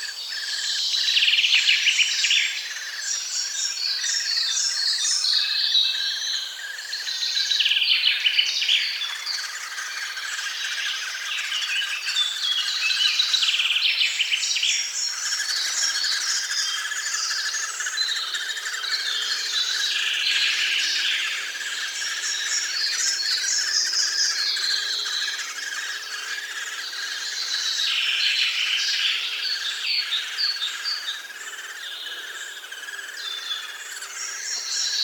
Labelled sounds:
Great Spotted Woodpecker (Dendrocopos major)
- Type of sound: begging call